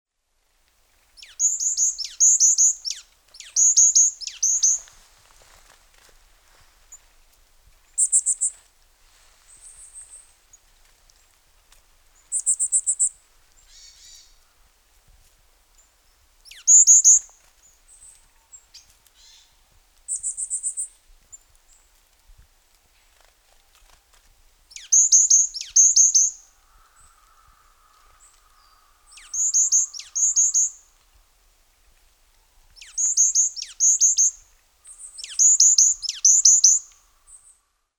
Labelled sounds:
Varied Tit (Sittiparus varius)
- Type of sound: call
- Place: Karuizawa, Japan
- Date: 2010-02-16